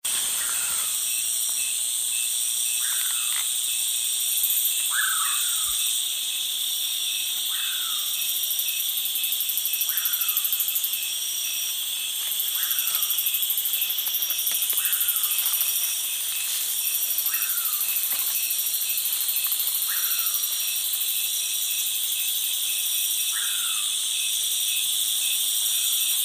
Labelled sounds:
Ocellated Poorwill (Nyctiphrynus ocellatus)
- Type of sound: song
- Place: Parque Provincial Cruce Caballero, San Pedro, Misiones, Argentina
- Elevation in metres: 650
- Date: 2016-12-16 20:00
- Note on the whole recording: Typical song from multiple birds, closest bird about 15ft away near edge of trail near ground of Araucaria forest. Amplified with Audacity